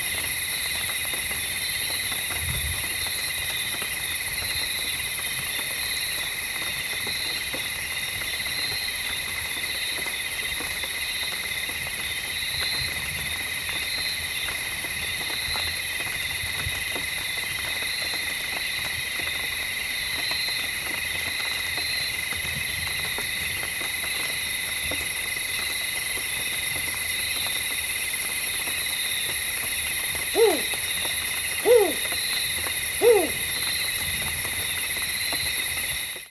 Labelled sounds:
Mottled Owl (Strix virgata)
- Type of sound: song